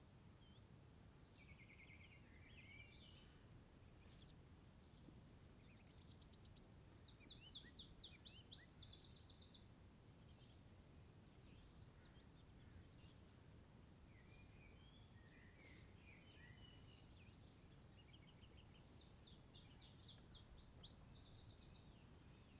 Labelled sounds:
Iberian Chiffchaff (Phylloscopus ibericus)
- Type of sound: song